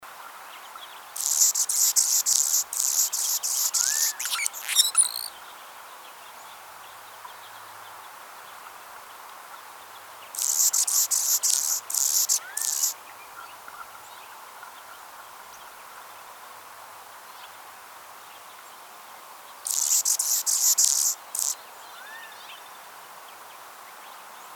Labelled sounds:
Anna's Hummingbird (Calypte anna)
- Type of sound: call
- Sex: male
- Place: Madera Reserve, Green Valley, Pima County, Arizona, United States
- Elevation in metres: 900
- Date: 2018-03-15 17:48